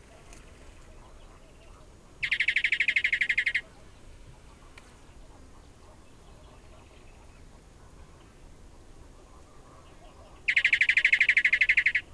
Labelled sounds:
Mangrove Vireo (Vireo pallens)
- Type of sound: call